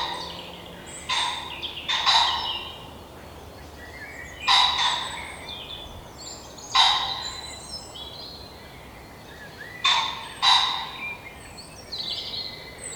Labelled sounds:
Common Pheasant (Phasianus colchicus)
- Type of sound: call